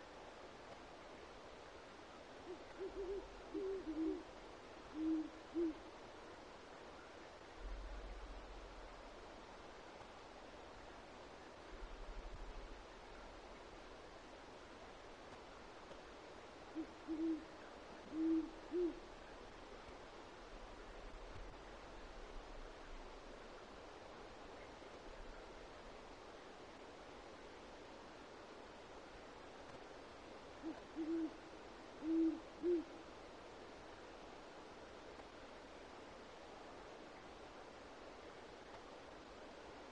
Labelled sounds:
Great Horned Owl (Bubo virginianus)
- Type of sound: call